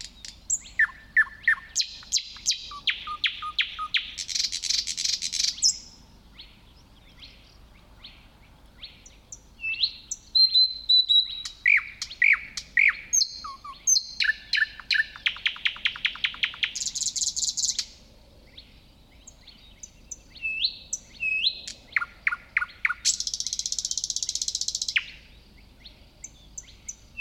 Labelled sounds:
Thrush Nightingale (Luscinia luscinia)
- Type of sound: song